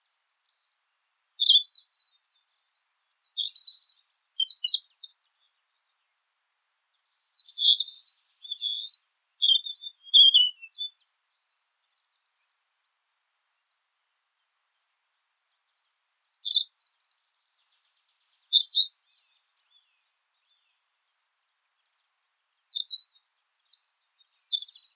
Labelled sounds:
European Robin (Erithacus rubecula)
- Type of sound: song
- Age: adult
- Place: Gmina Łabowa (near Krynica), nowosądecki, Małopolskie, Poland
- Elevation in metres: 850
- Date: 2021-04-02 06:30